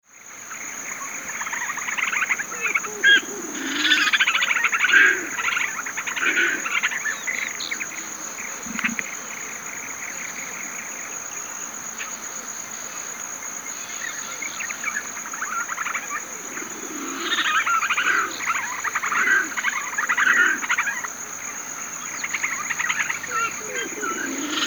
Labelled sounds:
Black Crake (Zapornia flavirostra)
- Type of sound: song
- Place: Rustenburg, Bojanala, North West, South Africa
- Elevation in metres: 1000
- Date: 2016-01-02 09:30
- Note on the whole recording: A pair of Black Crakes responding to playback by calling from within an area of flooded Typha bulrushes behind the settling ponds near Magalies Water's gates